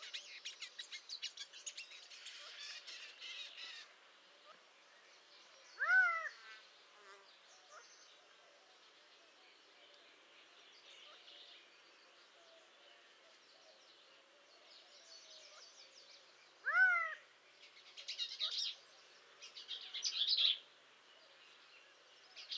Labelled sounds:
Gambel's Quail (Callipepla gambelii)